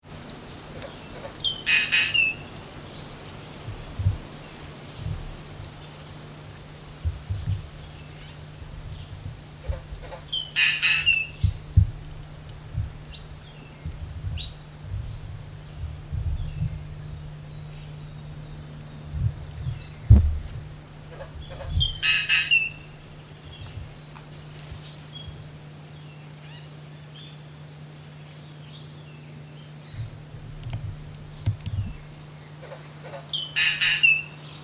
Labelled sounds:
Mexican Cacique (Cassiculus melanicterus)
- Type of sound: song
- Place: Estacion biologica de Chamela, Jalisco, Mexico
- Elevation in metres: 60
- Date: 2010-05-26
- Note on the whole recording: Unseen bird singing close by inside dry tropical forest